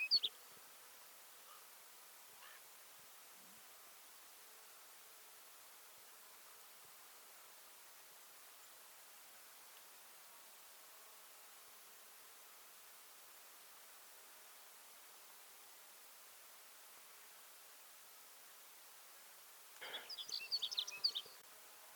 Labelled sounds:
Bell's Sparrow (Artemisiospiza belli)
- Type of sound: song